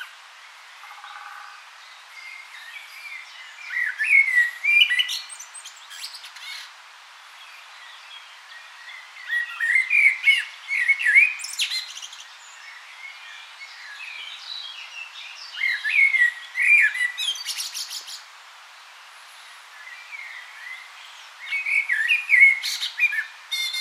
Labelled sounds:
Common Blackbird (Turdus merula)
- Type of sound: song